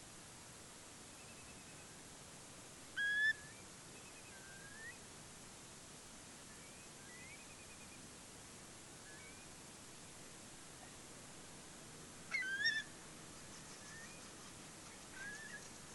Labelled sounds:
Eurasian Curlew (Numenius arquata)
- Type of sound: nocturnal flight call